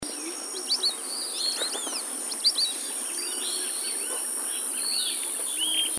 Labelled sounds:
White-faced Whistling Duck (Dendrocygna viduata)
- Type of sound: call
- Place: 10 km S Pocone on Transpantaneira, Mato Grosso, Brazil
- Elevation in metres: 115
- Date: 2011-02-24 05:35
- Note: Natural calls of pair in flight over flooded pasture. Pre-dawn